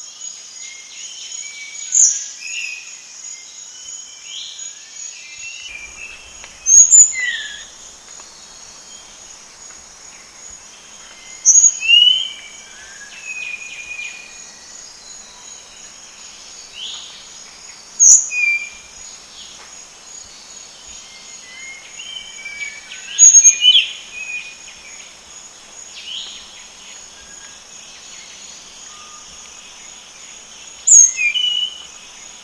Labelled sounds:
Sunda Blue Flycatcher (Cyornis caerulatus)
- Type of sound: song